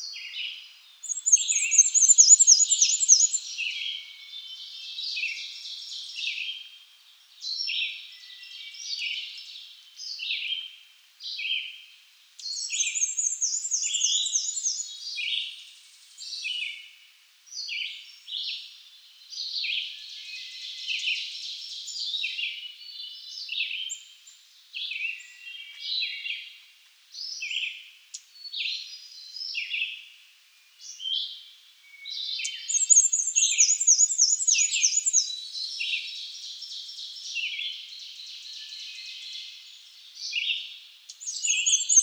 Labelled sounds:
Red-eyed Vireo (Vireo olivaceus)
- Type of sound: song